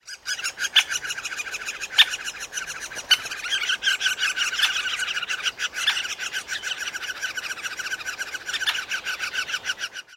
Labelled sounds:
White-backed Woodpecker (Dendrocopos leucotos)
- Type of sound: call
- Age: juvenile
- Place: Parikkala, Imatra, South Karelia, Finland
- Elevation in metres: 70
- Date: 2011-05-25 07:00